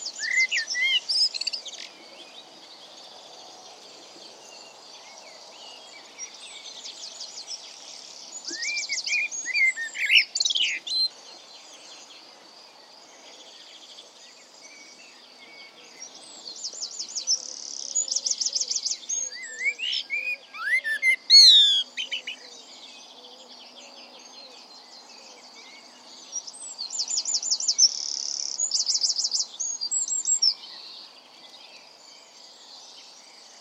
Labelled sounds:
Common Blackbird (Turdus merula)
- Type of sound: song